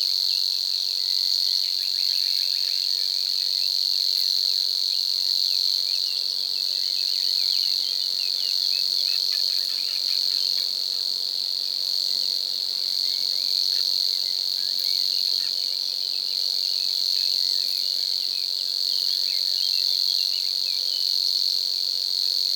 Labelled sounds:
Savi's Warbler (Locustella luscinioides)